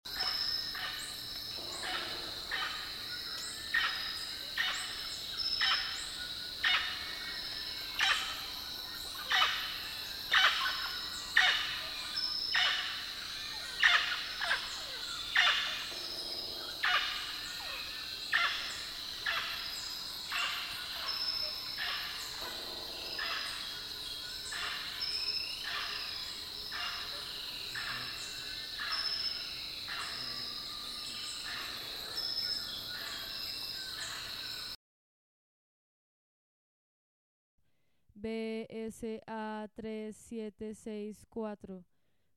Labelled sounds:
Southern Mealy Amazon (Amazona farinosa)
- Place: PNN Chiribiquete, mesay Alto, Colombia
- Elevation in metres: 350
- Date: 2000-01-01